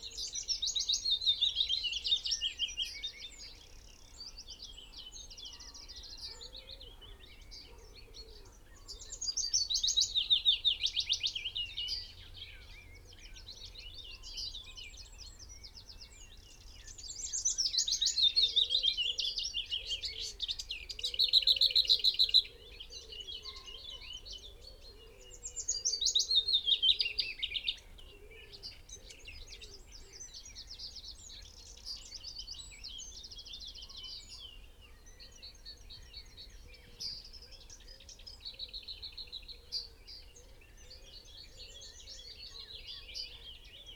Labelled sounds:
Willow Warbler (Phylloscopus trochilus)
- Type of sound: song